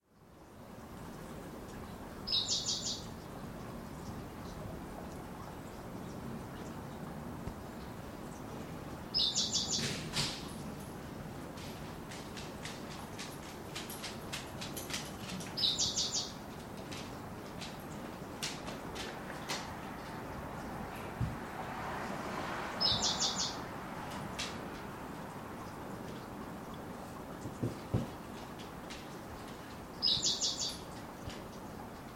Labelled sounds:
Spotted Towhee (Pipilo maculatus)
- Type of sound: call
- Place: Coquitlam, Greater Vancouver, British Columbia, Canada
- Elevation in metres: 60
- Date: 2013-06-08 10:23
- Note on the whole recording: I'm convinced now that this is a Spotted Towhee that I heard and recorded. There is a definitely a Towhee hanging out in our back yard area and this call is heard from time to time as well as some of the Towhee's more recognizable calls. While this call does not include the trill that is often associated with the Spotted Towhee, I have found several similar calls (from a sonogram comparison) in the Xeno-Canto archives with similar sound, timing and lack of a trill: 'XC37389' (2009, Vancouver, BC, Canada) 'XC126707' (2000, Inyo County, CA, USA) 'XC126686' (2000, San Diego, CA, USA) 'XC100251' (2012, San Diego, CA, USA) I heard this bird song coming from our back yard this morning which has a large pine tree, a cedar hedge and large Japanese maple in the general area where the sound originated. It sounds a bit like a Robin call though something seems a little different. I had been watching a flycatcher (unidentified) flying in the same general area a few minutes earlier and maybe that is what is throwing me off. You can also hear vehicles on a nearby street and the sound of a dog walking on a hardwood floor